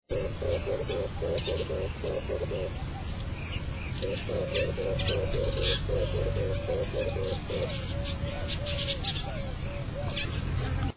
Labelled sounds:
Red Collared Dove (Streptopelia tranquebarica)
- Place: saldi pond amreli gujarat, India
- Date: 2012-10-05